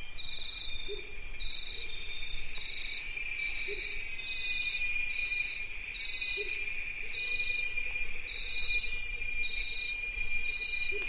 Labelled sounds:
Rufous Motmot (Baryphthengus martii)
- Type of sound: song